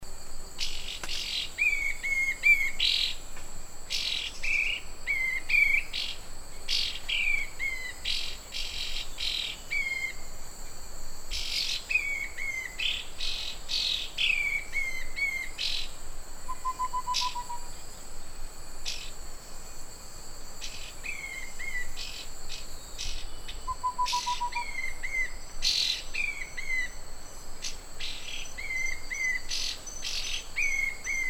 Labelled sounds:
Ferruginous Babbler (Pellorneum bicolor)
- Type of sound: call
- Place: Ulu Mudah, Kedah (nr Earth Lodge), Malaysia
- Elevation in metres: 130
- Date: 2011-11-13 10:00
- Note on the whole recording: agitated calls - probably in alarm